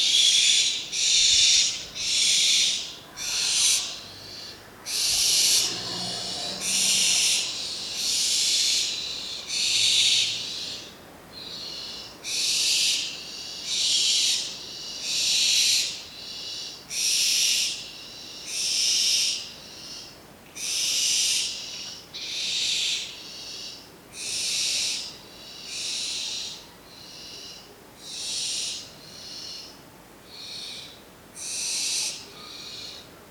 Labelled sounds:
Western Barn Owl (Tyto alba)